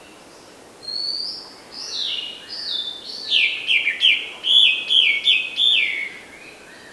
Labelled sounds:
Spot-throat (Modulatrix stictigula)
- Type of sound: song
- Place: Dibililo camp, Mafwemiro forest, Mpwapwa, Dodoma Region, Tanzania
- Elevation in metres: 1972
- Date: 2019-06-09 07:11